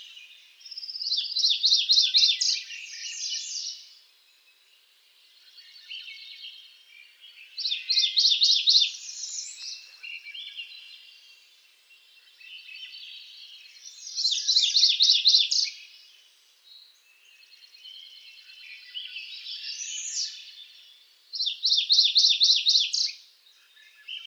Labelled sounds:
MacGillivray's Warbler (Geothlypis tolmiei)
- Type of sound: song